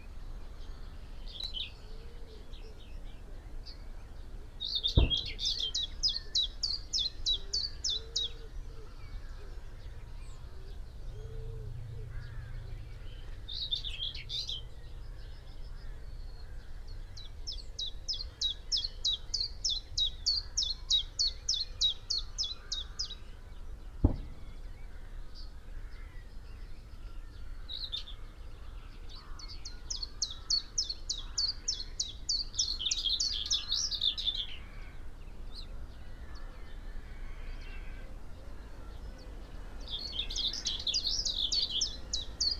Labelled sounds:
Common Chiffchaff (Phylloscopus collybita)